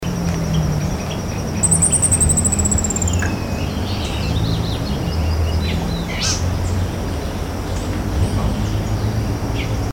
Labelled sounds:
Olivaceous Piculet (Picumnus olivaceus)
- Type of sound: call
- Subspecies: harterti
- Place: Pichincha: Mindo, Ecuador
- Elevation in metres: 1275
- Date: 2023-04-02 11:00